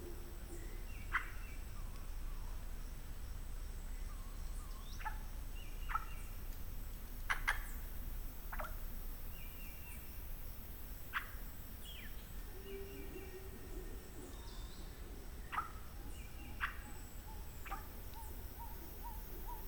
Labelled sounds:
Chestnut-headed Oropendola (Psarocolius wagleri)